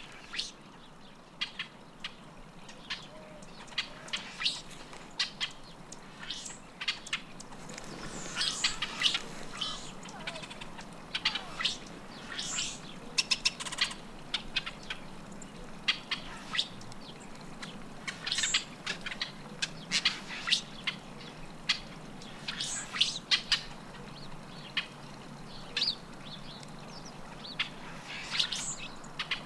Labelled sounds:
Brewer's Blackbird (Euphagus cyanocephalus)